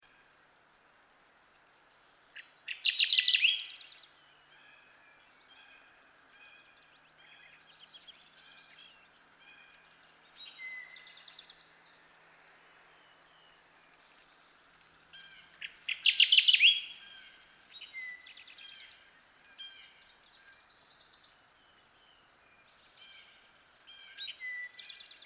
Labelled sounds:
Kirtland's Warbler (Setophaga kirtlandii)
- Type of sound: song
- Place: Huron National Forest, near Mio, Michigan, United States
- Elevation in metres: 360
- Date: 2011-05-16 06:36